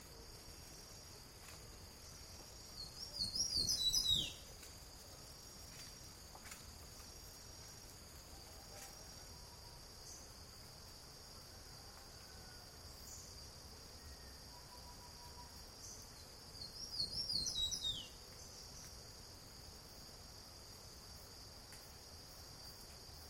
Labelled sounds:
Fan-tailed Warbler (Basileuterus lachrymosus)
- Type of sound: song
- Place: Parque Nacional El Imposible, Ahuachapan, El Salvador
- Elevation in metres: 830
- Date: 2010-08-31 7:36